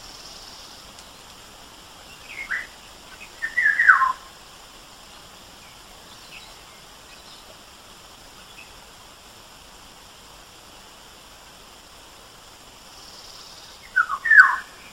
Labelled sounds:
Eurasian Golden Oriole (Oriolus oriolus)
- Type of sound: song